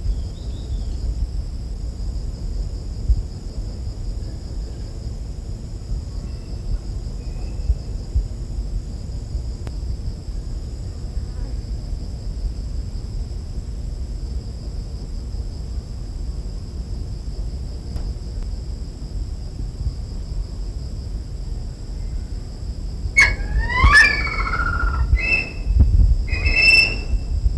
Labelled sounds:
Dusky Megapode (Megapodius freycinet)
- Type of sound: song